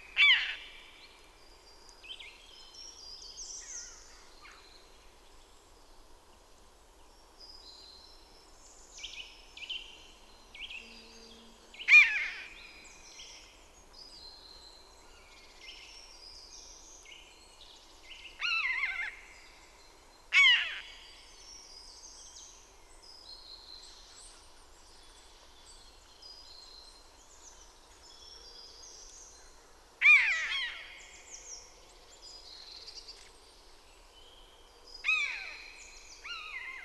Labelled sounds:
Common Buzzard (Buteo buteo)
- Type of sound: call